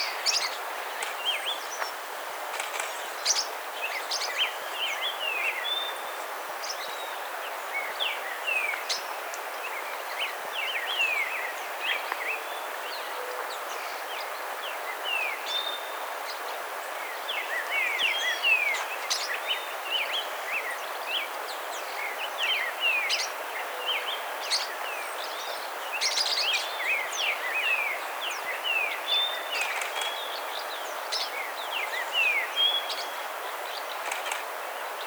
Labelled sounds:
Yellow-faced Parrotlet (Forpus xanthops)
- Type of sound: call
- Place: Utco District (near Oxamarca), Celendín Province, Cajamarca, Peru
- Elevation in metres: 1200
- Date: 2023-12-04 09:00